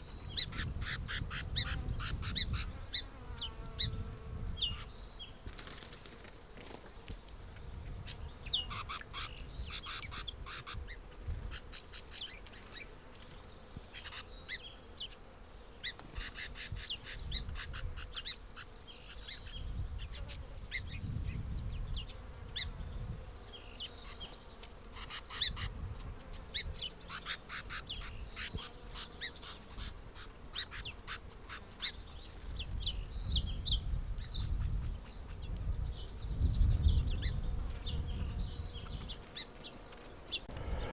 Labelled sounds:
Song Sparrow (Melospiza melodia)